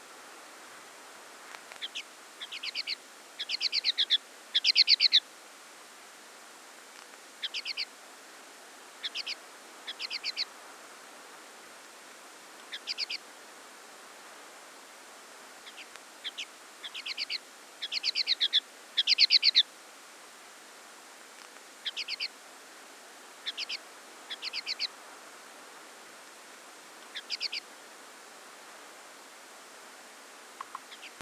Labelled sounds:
Karoo Eremomela (Eremomela gregalis)
- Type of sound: call
- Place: c35km from R355 on rd into Tankwa Karoo NP, Breede River DC, Cape Winelands, Western Cape, South Africa
- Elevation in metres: 340
- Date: 2019-10-23 07:59